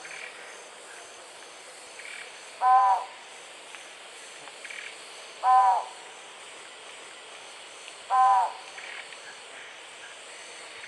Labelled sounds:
Broad-billed Motmot (Electron platyrhynchum)